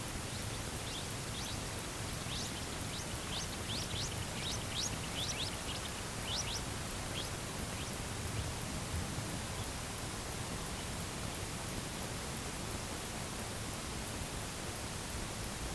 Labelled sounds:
Mandarin Duck (Aix galericulata)
- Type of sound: song
- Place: Arrondissement de Lannion (near Pleubian), Côtes-d'Armor, Brittany, France
- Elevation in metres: 10
- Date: 2021-11-08 18:30